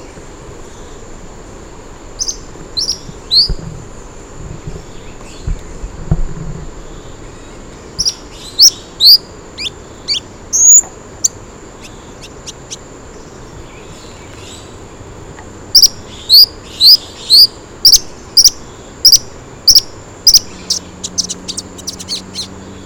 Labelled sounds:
Scaly-breasted Hummingbird (Phaeochroa cuvierii)
- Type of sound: song